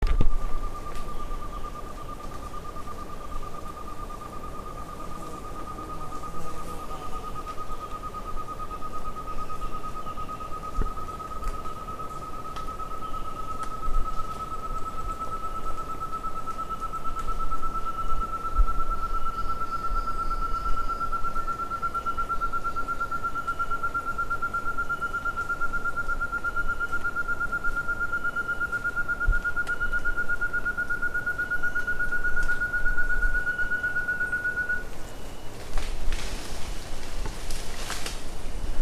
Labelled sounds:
Schwartz's Antthrush (Chamaeza turdina)
- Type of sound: song
- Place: Vereda Las Cumbres, PNN Tatamà, Apía, Risaralda, Colombia
- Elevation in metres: 2200
- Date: 2013-02-10 11:30
- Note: Song after playback, first five seconds or so missing. First local record?